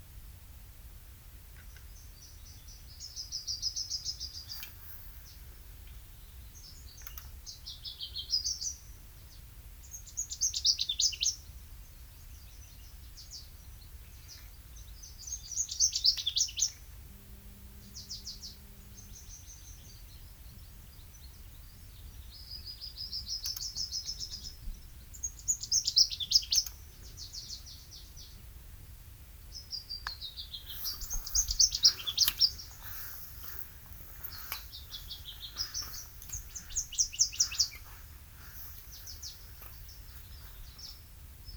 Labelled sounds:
Brown Woodland Warbler (Phylloscopus umbrovirens)
- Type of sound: song